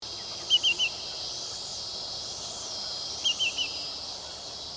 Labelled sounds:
Lesser Yellowlegs (Tringa flavipes)
- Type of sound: flight call
- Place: Lavras, Minas Gerais, Brazil
- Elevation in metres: 750
- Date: 2011-11-05